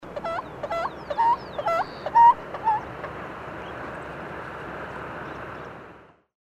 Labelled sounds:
Grey-breasted Seedsnipe (Thinocorus orbignyianus)
- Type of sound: song
- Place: Embalse El Yeso, Región Metropolitana, Chile
- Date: 2018-11-30 09:00